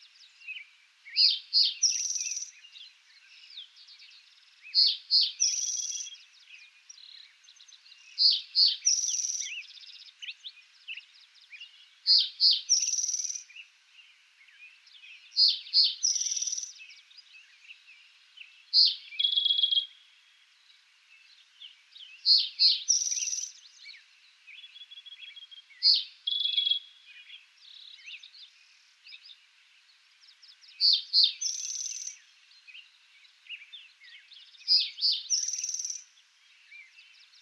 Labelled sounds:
Spotted Towhee (Pipilo maculatus)
- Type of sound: song